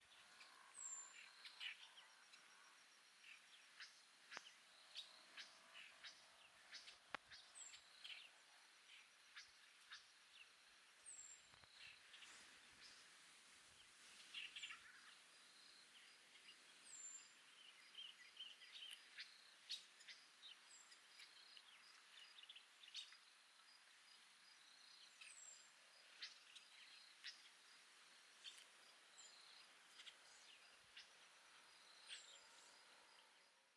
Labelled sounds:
Western Bluebill (Spermophaga haematina)
- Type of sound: call
- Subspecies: haematina
- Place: Libassa Ecolodge, Margibi, Liberia
- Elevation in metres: 5
- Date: 2015-06-14 07:30
- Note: Pair in coastal scrub, various calls (including high-pitched tseee) Possibly also Orange Weaver calls. Same birds as XC252983